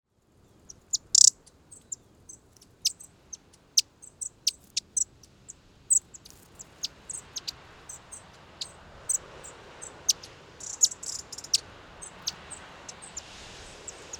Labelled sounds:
Black-throated Bushtit (Aegithalos concinnus)
- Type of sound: call
- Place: George Everest, Uttarakhand, India
- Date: 2019-04-17 10:23